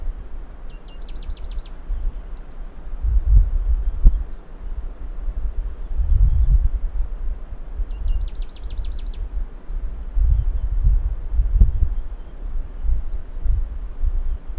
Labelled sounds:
Cinnamon Bracken Warbler (Bradypterus cinnamomeus)
- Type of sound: song
- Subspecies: mildbreadi
- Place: Rwenzori Mountains, Western Region, Uganda
- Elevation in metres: 3400
- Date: 2023-06-28 10:00